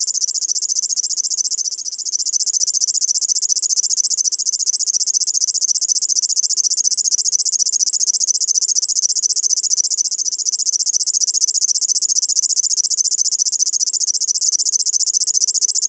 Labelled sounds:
River Warbler (Locustella fluviatilis)
- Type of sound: song